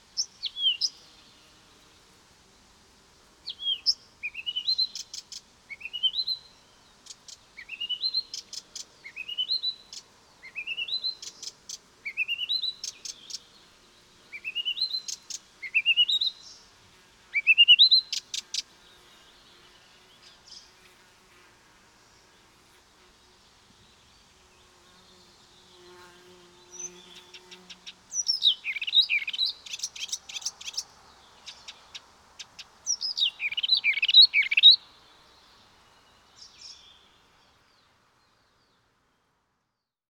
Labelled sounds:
Blyth's Reed Warbler (Acrocephalus dumetorum)
- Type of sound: song